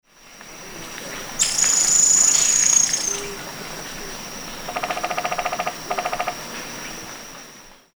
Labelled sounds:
White-barred Piculet (Picumnus cirratus)
- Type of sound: canto e tamborilar
- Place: RPPN Estação Veracel, Porto Seguro-BA, Bahia, Brazil
- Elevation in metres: 80
- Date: 2017-07-06 08:00
- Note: habitat:Mata Atlântica - baixada; recorder:Sony PCM-M10; microphone:Sennheiser ME-066; volume setting:7.; weather:Nublado